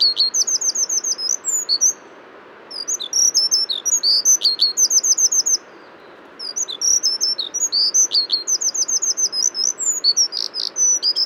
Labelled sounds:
Plumbeous Water Redstart (Phoenicurus fuliginosus)
- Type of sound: song